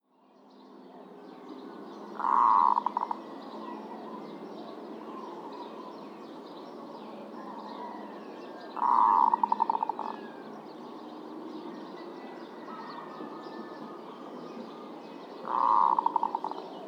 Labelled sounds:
Zebra Dove (Geopelia striata)
- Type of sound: call, song
- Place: Makawao, Maui County, Hawaii, United States
- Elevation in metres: 360
- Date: 2016-06-13 8:57
- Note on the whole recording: Also in background: Domestic Red Junglefowl. Possible background species: House Finch, Northern Cardinal, Java Sparrow, Yellow-billed Cardinal, Red-crested cardinal. These Zebra Doves were yard birds in a residental neighborhood next to a golf course, and the main ones were in a tree in the yard. Two sound types were heard: a grating call (at the begining), and a cooing song ( 1:58.0 , 4:09.0 ). The sound characteristics are given for the song